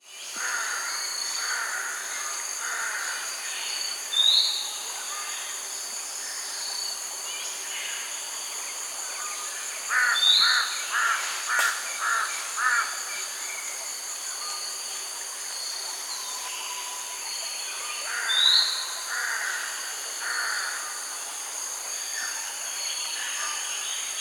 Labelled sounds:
Large-billed Crow (Corvus macrorhynchos)
- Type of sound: call
- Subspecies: macrorhynchos
- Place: Jenut Muda, Taman Negara Pahang, Malaysia
- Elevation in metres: 80
- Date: 2023-08-29 08:30